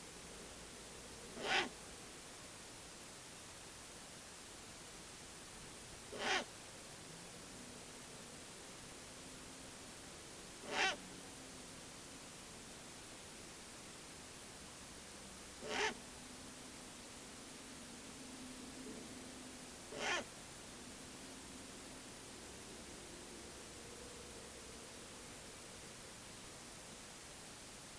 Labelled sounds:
Ural Owl (Strix uralensis)